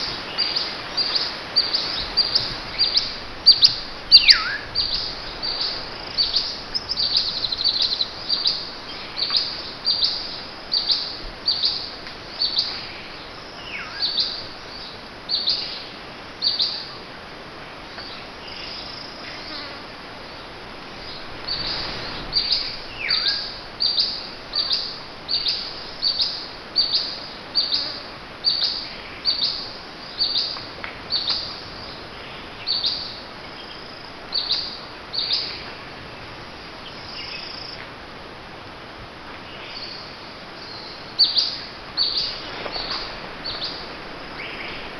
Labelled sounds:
Violet Cuckoo (Chrysococcyx xanthorhynchus)
- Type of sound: song
- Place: Chidiya Tapu, north end, South Andaman, India
- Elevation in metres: 37
- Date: 2022-03-13 10:45
- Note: Background possible black-naped oriole